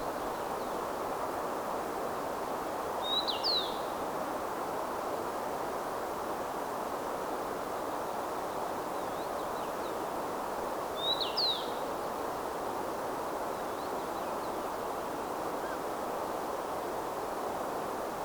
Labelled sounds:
Common Rosefinch (Carpodacus erythrinus)
- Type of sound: song